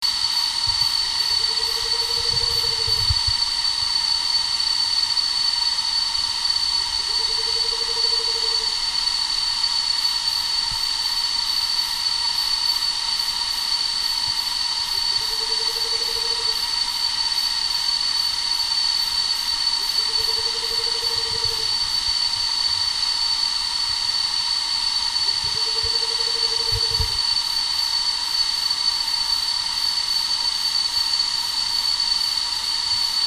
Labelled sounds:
Negros Bleeding-heart (Gallicolumba keayi)
- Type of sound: song
- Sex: male
- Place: Sibaliw Research Station area, Panay, Western Visayas, Philippines
- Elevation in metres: 420
- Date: 2016-04-17 10:02
- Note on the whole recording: 1 seen singing nearby: photo (while 1 heard only distantly)